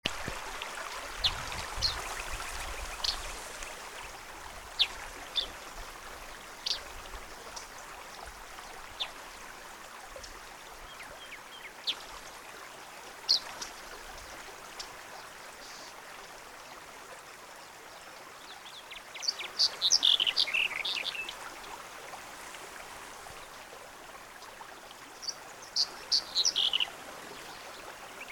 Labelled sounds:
Red-headed Bunting (Emberiza bruniceps)
- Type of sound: call, song
- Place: Kyzylkol Lake, Kazakhstan
- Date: 2009-05-06 10:00